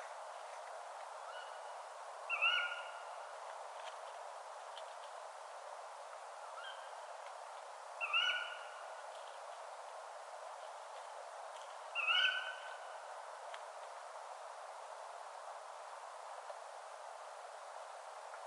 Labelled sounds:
Tawny Owl (Strix aluco)
- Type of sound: call